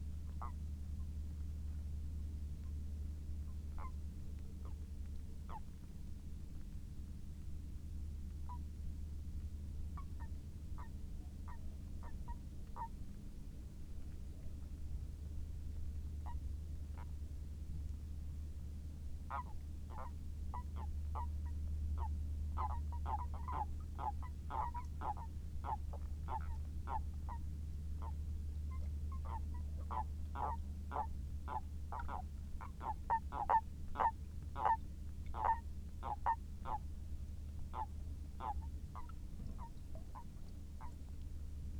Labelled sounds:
Common Toad (Bufo bufo)
- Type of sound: advertisement call